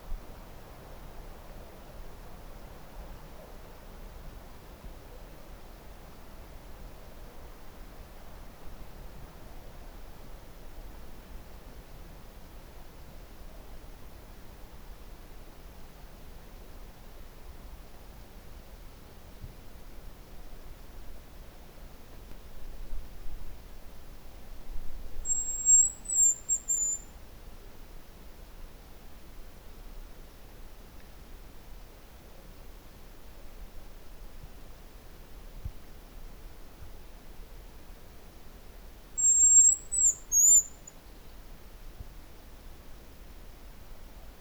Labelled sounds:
Hazel Grouse (Tetrastes bonasia)
- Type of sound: song